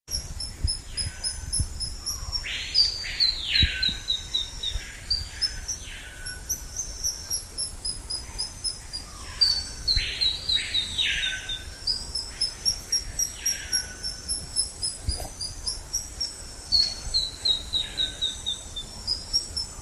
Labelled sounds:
Cinnamon Neopipo (Neopipo cinnamomea)
- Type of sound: call, song
- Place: piste Eau-Claire, route de Petit Saut, Kourou, French Guiana
- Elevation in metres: 80
- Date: 2014-08-16 11:00
- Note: same bird as XC316523, after playback / noise reduction